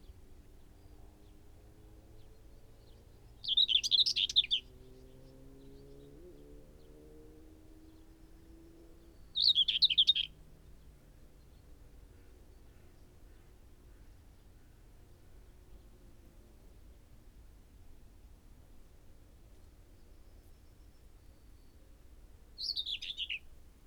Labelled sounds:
Common Whitethroat (Curruca communis)
- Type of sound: song